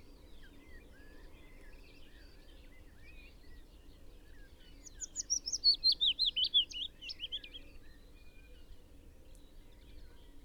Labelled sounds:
Willow Warbler (Phylloscopus trochilus)
- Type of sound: song